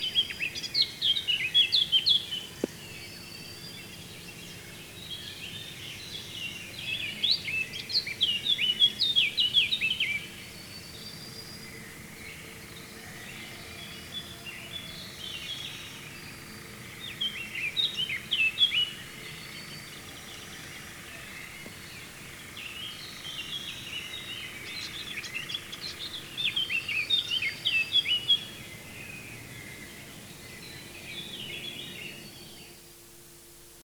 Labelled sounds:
Eurasian Blackcap (Sylvia atricapilla)
- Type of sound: song